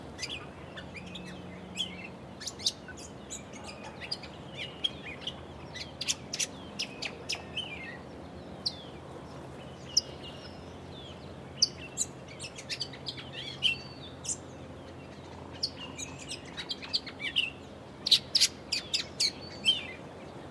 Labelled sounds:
Amethyst Sunbird (Chalcomitra amethystina)
- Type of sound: song
- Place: Port Alfred (near Bathurst), Western District, Eastern Cape, South Africa
- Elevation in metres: 190
- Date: 2017-06-24 08:00
- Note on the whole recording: A soft rambling song of a male Amethyst Sunbird while foraging for insects of some Eucalyptus trees at sunrise in mid winter